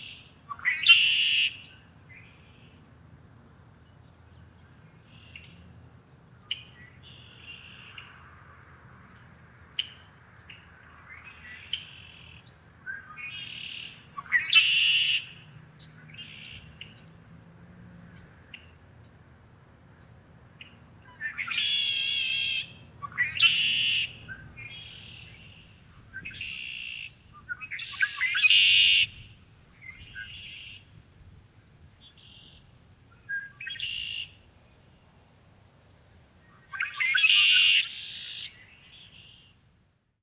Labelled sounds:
Red-winged Blackbird (Agelaius phoeniceus)